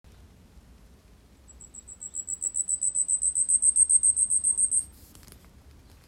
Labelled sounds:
Asian Stubtail (Urosphena squameiceps)
- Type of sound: song
- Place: Baihuashan, Beijing, Beijing Shi, China
- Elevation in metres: 1500
- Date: 2021-06-20 16:56